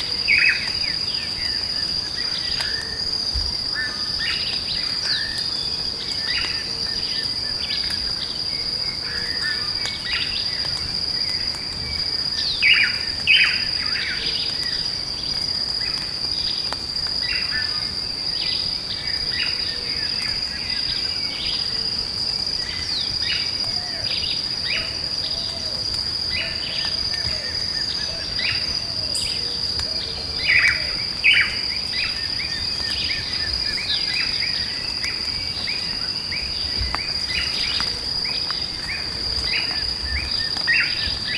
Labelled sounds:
Blue Manakin (Chiroxiphia caudata)
- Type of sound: song